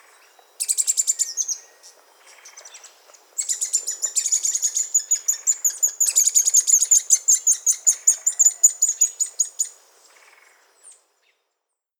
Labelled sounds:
Red-faced Spinetail (Cranioleuca erythrops)
- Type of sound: call
- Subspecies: erythrops
- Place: Septimo Paraiso, Mindo, Pichincha, Ecuador
- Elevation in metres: 1400
- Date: 2017-09-23 09:30